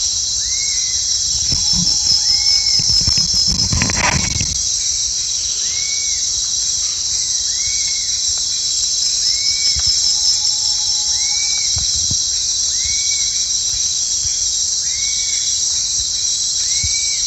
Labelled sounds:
Purplish Jacamar (Galbula chalcothorax)
- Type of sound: call